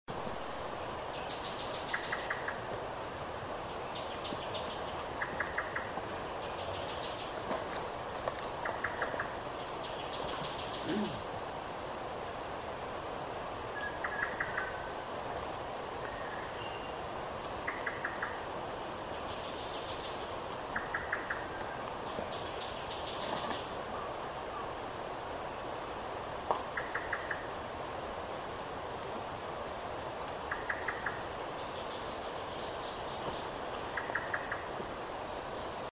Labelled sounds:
Rufous Vanga (Schetba rufa)
- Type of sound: call
- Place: Chez Aroll, Masoala NP, Madagascar
- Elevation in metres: 200
- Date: 2013-11-09 08:30